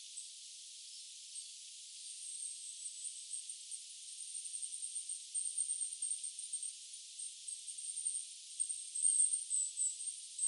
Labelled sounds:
Goldcrest (Regulus regulus)
- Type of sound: call